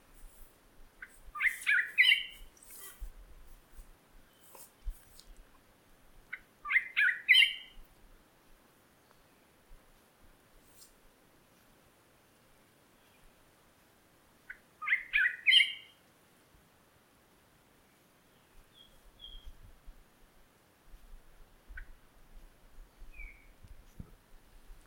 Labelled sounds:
Yellow-throated Greenbul (Arizelocichla chlorigula)
- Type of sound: song
- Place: Sikuni Camp area, Udzungwa Mts, Iringa Region, Tanzania
- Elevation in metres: 2000
- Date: 2015-09-14 12:30
- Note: Noise reduction and sound amplification using Audacity